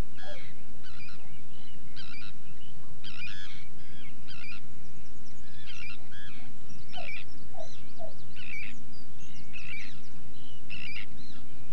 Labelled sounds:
Sandwich Tern (Thalasseus sandvicensis)
- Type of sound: flight call